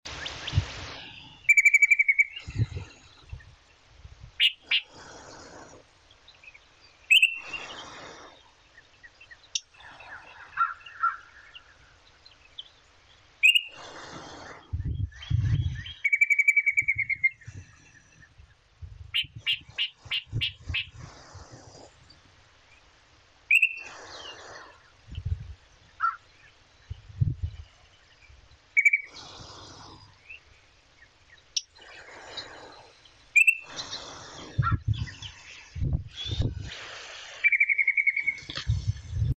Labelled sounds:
Yellow-breasted Chat (Icteria virens)
- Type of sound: song
- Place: Forth Hood, Texas, United States
- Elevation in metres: 260
- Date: 2010-05-20 11:00